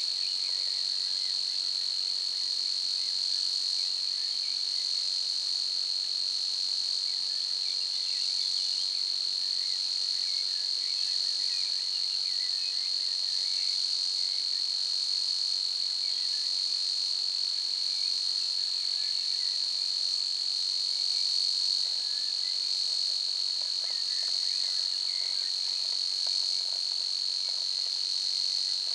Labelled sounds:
Savi's Warbler (Locustella luscinioides)